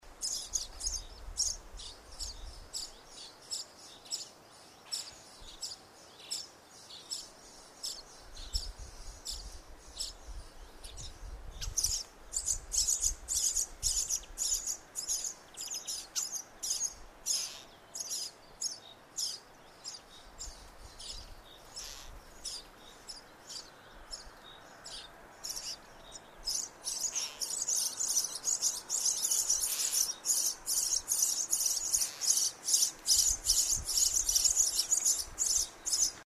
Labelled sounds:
Common Starling (Sturnus vulgaris)
- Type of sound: begging call, call
- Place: Dragør, Dragør Municipality, Capital Region of Denmark, Denmark
- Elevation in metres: 0
- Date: 2016-05-14 16:40